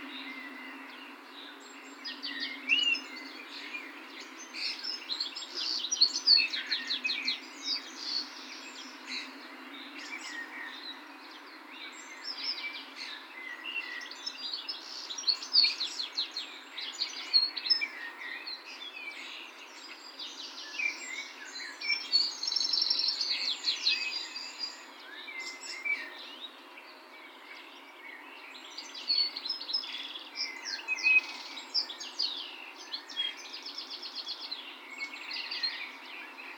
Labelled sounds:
European Goldfinch (Carduelis carduelis)